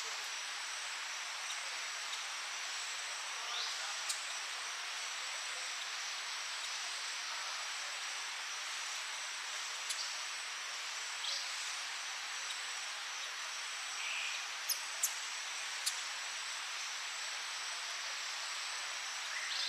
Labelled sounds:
Golden-hooded Tanager (Stilpnia larvata)
- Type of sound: call
- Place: Rio Claro reserve, San Francisco, Antioquia, Colombia
- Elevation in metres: 320
- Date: 2018-11-17 07:23
- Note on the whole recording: Al final Euphonia laniirostris